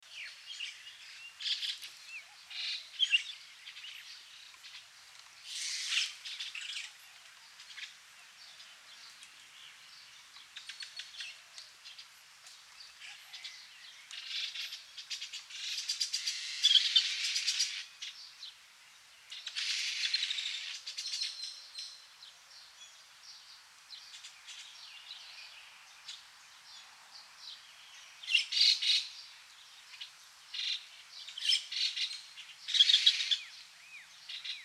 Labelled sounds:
White-cheeked Starling (Spodiopsar cineraceus)
- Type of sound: begging call
- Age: juvenile
- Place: Haiwan Forest Park, Fengxian, Shanghai, China
- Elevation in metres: 0
- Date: 2021-05-30 07:41